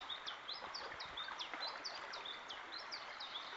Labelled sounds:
Common Chiffchaff (Phylloscopus collybita)
- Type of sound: song
- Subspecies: fulvescens
- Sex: male
- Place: Bolshoy Kundysh, Russian Federation
- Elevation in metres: 70
- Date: 2013-04-30 08:00